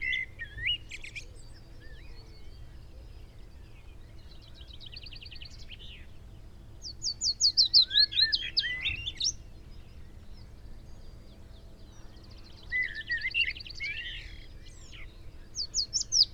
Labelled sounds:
Willow Warbler (Phylloscopus trochilus)
- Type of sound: song